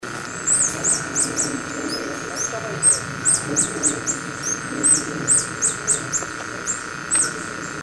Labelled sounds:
Reddish Hermit (Phaethornis ruber)
- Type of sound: song
- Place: Miracatu, Sao Paulo State, Brazil
- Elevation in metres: 40